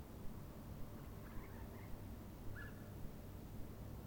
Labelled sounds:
Common Moorhen (Gallinula chloropus)
- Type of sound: flight call, nocturnal flight call
- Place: Tarnos, Landes, Nouvelle-Aquitaine, France
- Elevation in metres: 40
- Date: 2019-08-13 05:30